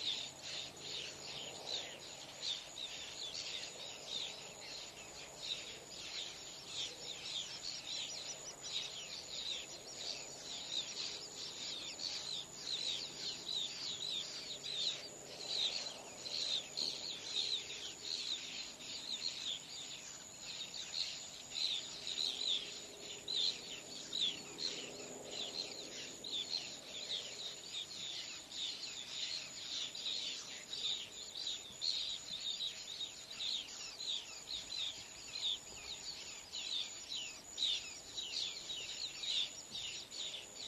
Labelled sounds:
Whiskered Tern (Chlidonias hybrida)